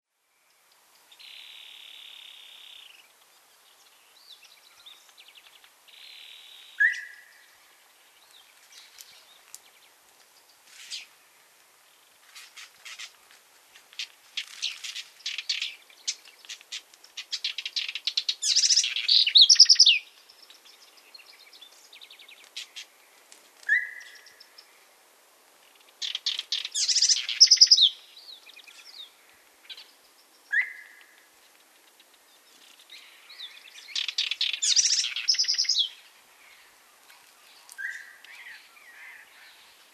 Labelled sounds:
Tufted Tit-Tyrant (Anairetes parulus)
- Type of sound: alarm call
- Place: RN Los Cipreses, Chile
- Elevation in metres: 1100
- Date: 2007-10-14 12:00
- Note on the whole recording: These two species were fighting at the time. Lots of wingbeats & flutters to be heard